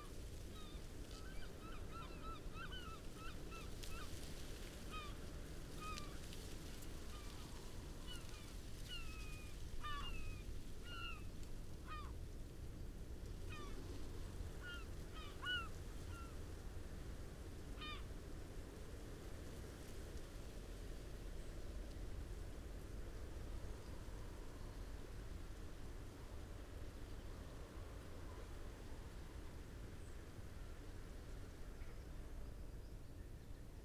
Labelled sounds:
European Herring Gull (Larus argentatus)